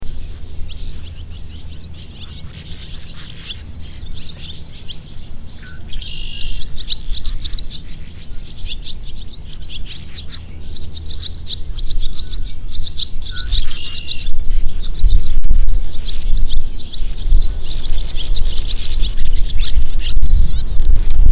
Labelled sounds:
Barn Swallow (Hirundo rustica)
- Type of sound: call
- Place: Cheyenne Bottoms, Barton County, Kansas, United States
- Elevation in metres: 550
- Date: 2017-05-11 08:40